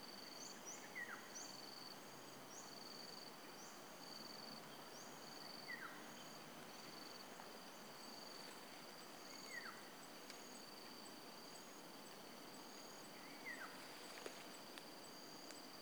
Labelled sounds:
Loxoblemmus parabolicus
- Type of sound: calling song